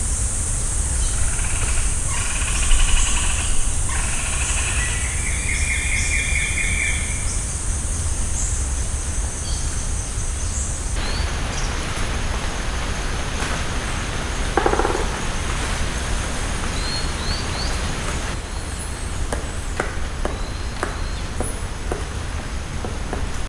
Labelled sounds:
Crimson-crested Woodpecker (Campephilus melanoleucos)
- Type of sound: drumming, song
- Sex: female
- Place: Plantation Road, Panama Province, Panama
- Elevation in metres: 170
- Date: 2017-12-23 09:05
- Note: Singing, drumming, and pecking from a female Crimson-crested Woodpecker, cut from about 5 min of recording, normalized to -3 dB